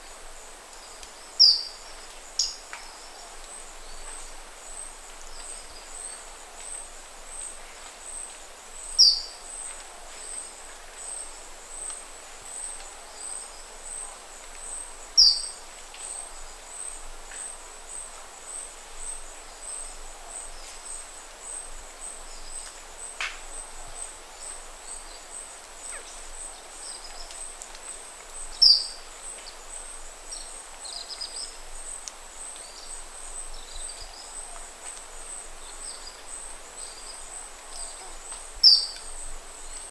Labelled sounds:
Red-headed Manakin (Ceratopipra rubrocapilla)
- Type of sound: chamado